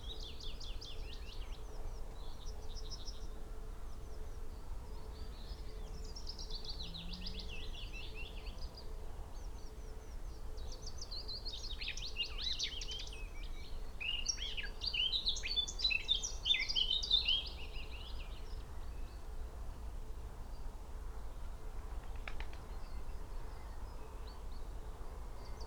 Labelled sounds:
Eurasian Blackcap (Sylvia atricapilla)
- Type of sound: song